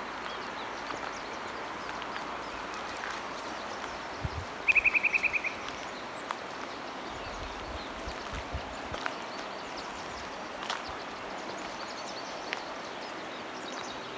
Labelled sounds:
Yellow-breasted Chat (Icteria virens)
- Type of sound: song